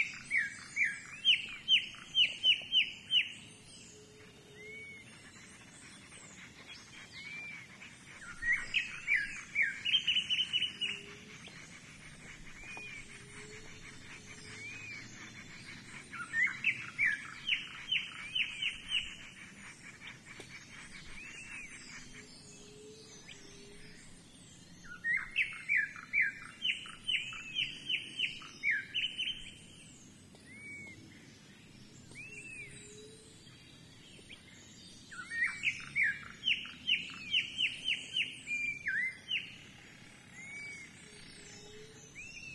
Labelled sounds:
Clay-colored Thrush (Turdus grayi)
- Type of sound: song